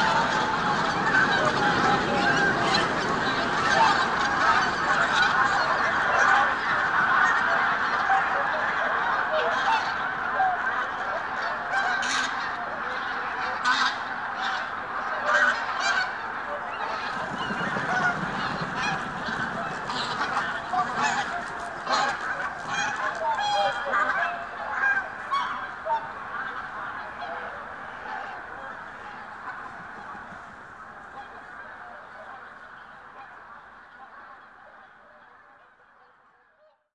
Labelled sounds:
Tundra Bean Goose (Anser serrirostris)